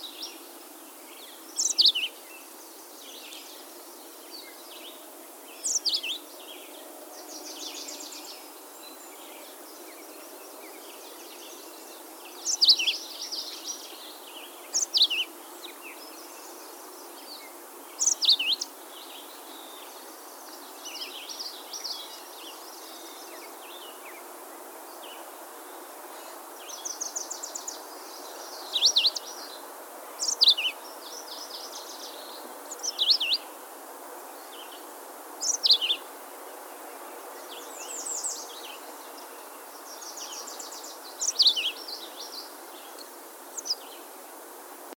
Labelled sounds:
Philadelphia Vireo (Vireo philadelphicus)
- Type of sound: song